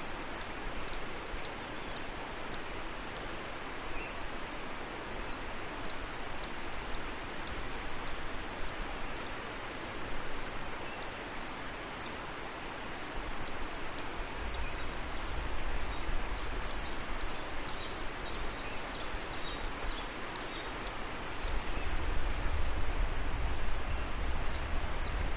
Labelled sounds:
Sparkling Violetear (Colibri coruscans)
- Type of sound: song